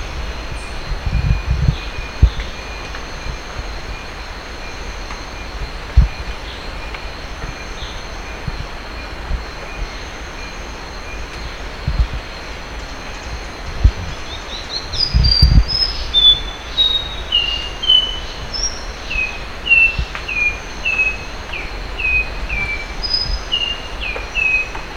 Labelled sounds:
Northern Nightingale-Wren (Microcerculus philomela)